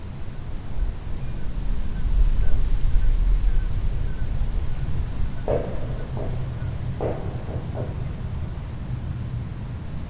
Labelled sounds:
Common Scoter (Melanitta nigra)
- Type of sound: call
- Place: Amersfoort, Amersfoort, Utrecht, Netherlands
- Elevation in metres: 10
- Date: 2019-05-21 23:30